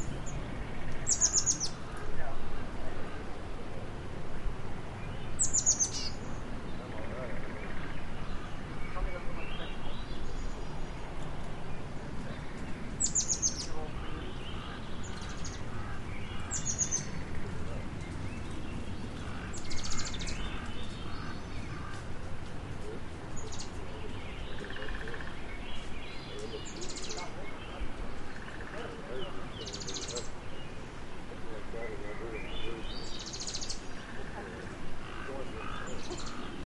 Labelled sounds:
Chestnut-backed Chickadee (Poecile rufescens)
- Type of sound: call